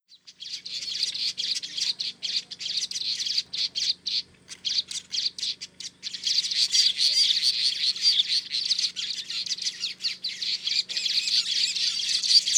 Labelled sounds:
Village Weaver (Ploceus cucullatus)
- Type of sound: call
- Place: Hluhluwe-iMfolozi Park, South Africa
- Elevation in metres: 150
- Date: 2017-03-08 09:36